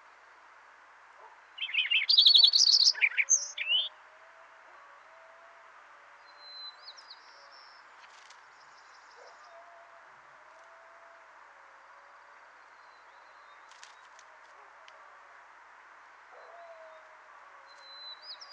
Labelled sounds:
Lincoln's Sparrow (Melospiza lincolnii)
- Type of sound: song